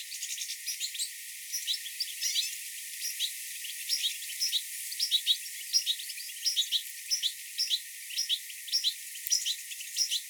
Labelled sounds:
European Goldfinch (Carduelis carduelis)
- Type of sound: call